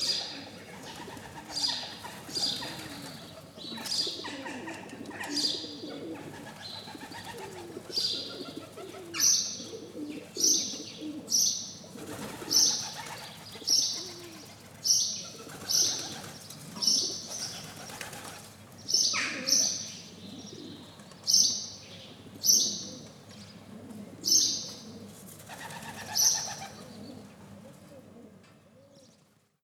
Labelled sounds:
House Sparrow (Passer domesticus)
- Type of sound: call